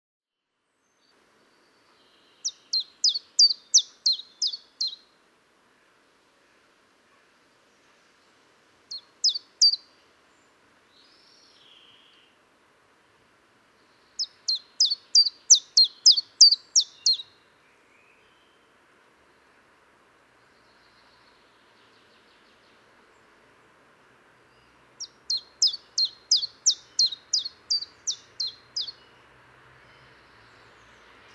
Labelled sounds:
Common Chiffchaff (Phylloscopus collybita)
- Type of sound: song
- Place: Tuin Rijmenam, Antwerpen, Vlaanderen, Belgium
- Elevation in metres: 10
- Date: 2020-03-31 11:00